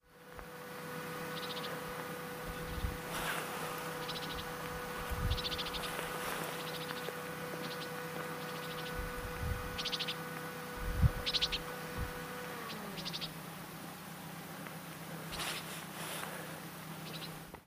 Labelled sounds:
Rufous-necked Snowfinch (Pyrgilauda ruficollis)
- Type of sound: call
- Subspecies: ruficollis
- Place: Yushu Zangzuzizhizhou, Qinghai Sheng, China
- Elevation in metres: 4700
- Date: 2018-09-28 08:00